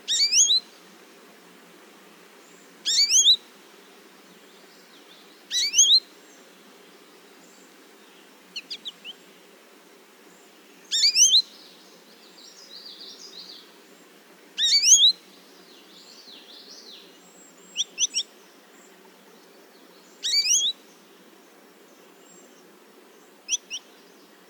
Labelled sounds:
American Goldfinch (Spinus tristis)
- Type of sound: call